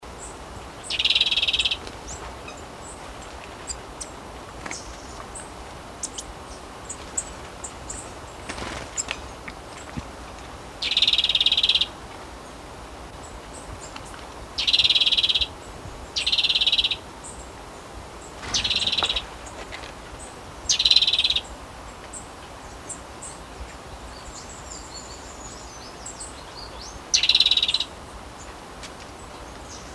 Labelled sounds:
Mountain Wren (Troglodytes solstitialis)
- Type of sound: call
- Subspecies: solstitialis
- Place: Zamora-Chinchipe: camp on Ventanilla-Christopher Parson trail, Reserva Tapichalaca, Ecuador
- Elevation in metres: 2550
- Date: 2005-09-20 12:30